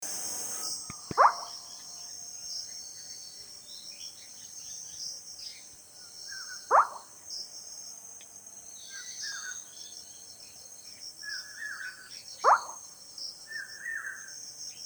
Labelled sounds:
Indian Scops Owl (Otus bakkamoena)
- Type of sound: call
- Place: Dehradun, Dehradun, Uttarakhand, India
- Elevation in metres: 600
- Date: 2014-06-19 19:30